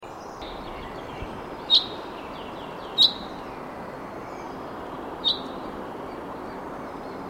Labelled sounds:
Common Chaffinch (Fringilla coelebs)
- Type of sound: call
- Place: Northaw, Herts, United Kingdom
- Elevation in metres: 50
- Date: 2010-04-01